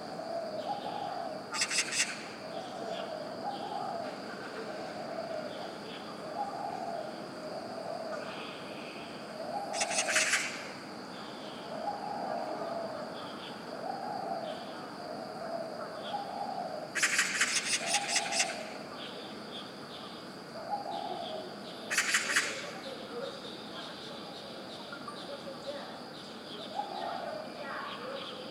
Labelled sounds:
Oriental Magpie (Pica serica)
- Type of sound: call